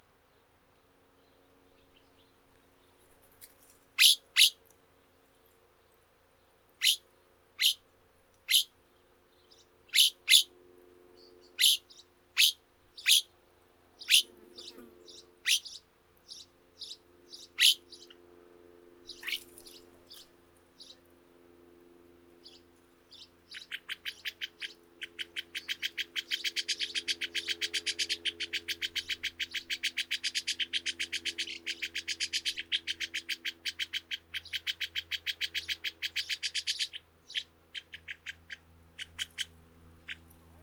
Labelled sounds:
Rosy Starling (Pastor roseus)
- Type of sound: call
- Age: juvenile
- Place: Valensole, Alpes-de-Haute-Provence, Provence-Alpes-Côte d'Azur, France
- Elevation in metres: 600
- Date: 2020-07-17 09:00